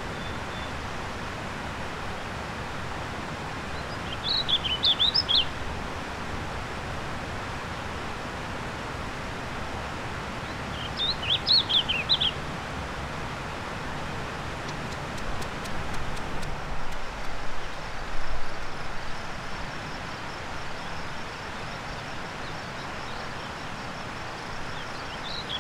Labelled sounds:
Warbling Vireo (Vireo gilvus)
- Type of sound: song